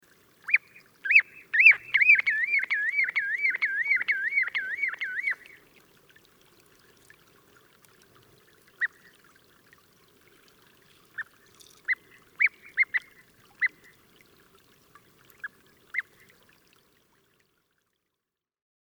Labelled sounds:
Common Ringed Plover (Charadrius hiaticula)
- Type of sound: song
- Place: Folldal kommune, Innlandet, Norway
- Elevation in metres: 1000
- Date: 2021-06-01 15:00